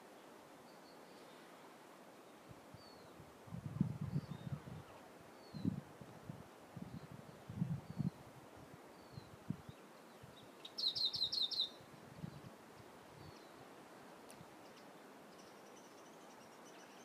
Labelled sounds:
Sulphur-bellied Warbler (Phylloscopus griseolus)
- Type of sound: song
- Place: Christiansø, Ertholmene, Capital Region of Denmark, Denmark
- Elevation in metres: 10
- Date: 2016-06-01 12:00
- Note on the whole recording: Good recording of the birds song along with a single call (or "call-like" sound). My apologies for the bragging and selfpromoting comments in between the bords song - but I had a really good day!